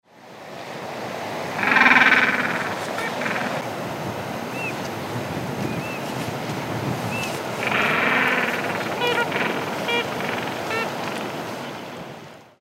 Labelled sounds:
Gentoo Penguin (Pygoscelis papua)
- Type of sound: song
- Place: Steeple Jason, Islas Malvinas, United Kingdom
- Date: 2000-11-25